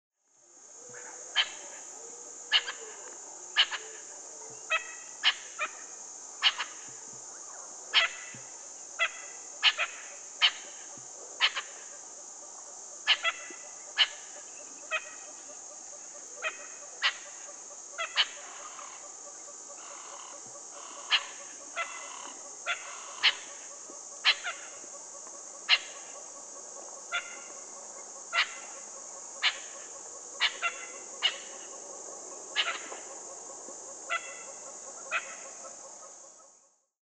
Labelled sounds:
Red-billed Spurfowl (Pternistis adspersus)